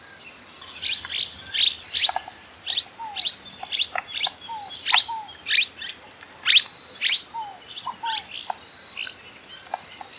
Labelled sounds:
Southern Rough-winged Swallow (Stelgidopteryx ruficollis)
- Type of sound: flight call
- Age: adult
- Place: Cristianópolis, Fazenda Marco Polo - Goiás, Brazil
- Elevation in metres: 800
- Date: 2022-07-09 6:38